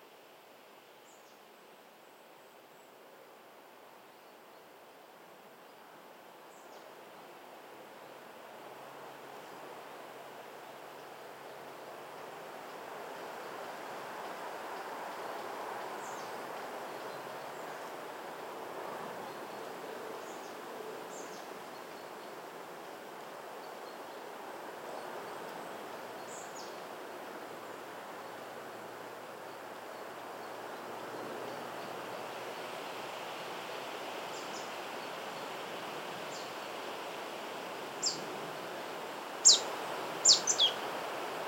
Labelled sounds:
Marsh Tit (Poecile palustris)
- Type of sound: call